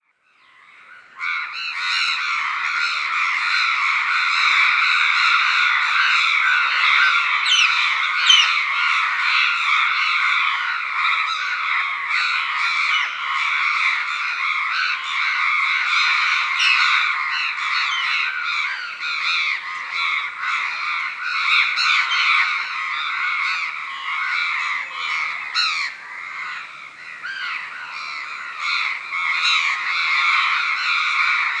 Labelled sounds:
House Crow (Corvus splendens)
- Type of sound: call
- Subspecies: insolens
- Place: American Club, Mayangon Township, Yangon, Myanmar
- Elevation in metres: 20
- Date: 2021-12-09 15:00
- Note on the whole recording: Recorded on my GoPro camera while waiting for tennis partner to arrive. A futile attempt to record the nesting colony of Ring-necked Parakeets at 0:07. A bit embarrassed uploading this one, but there's no better soundscape for Yangon than a flock of house crows :-)